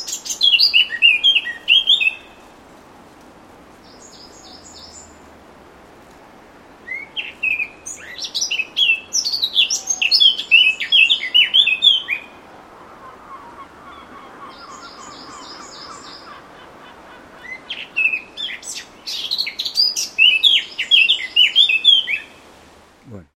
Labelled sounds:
Eurasian Blackcap (Sylvia atricapilla)
- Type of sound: song